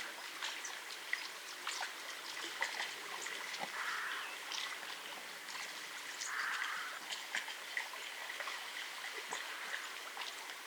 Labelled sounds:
Long-tailed Tit (Aegithalos caudatus)